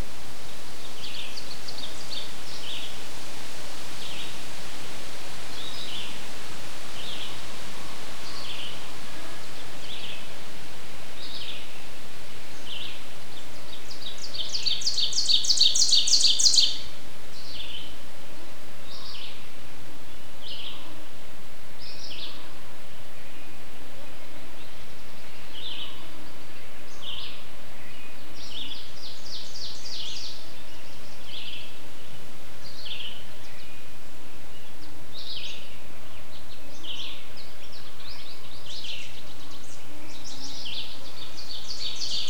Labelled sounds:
Ovenbird (Seiurus aurocapilla)
- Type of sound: song